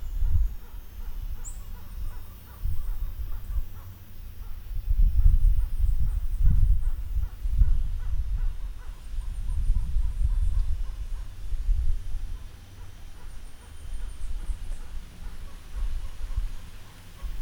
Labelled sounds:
Slaty-tailed Trogon (Trogon massena)
- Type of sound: song